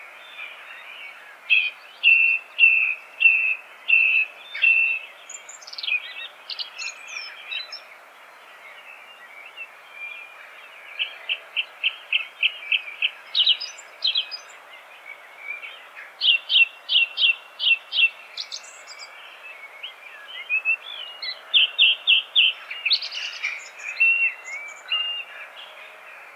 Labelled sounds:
Song Thrush (Turdus philomelos)
- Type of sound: song
- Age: adult
- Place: Ertvelde, Oost-Vlaanderen, Vlaams Gewest, Belgium
- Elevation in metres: 10
- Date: 2023-03-27 07:00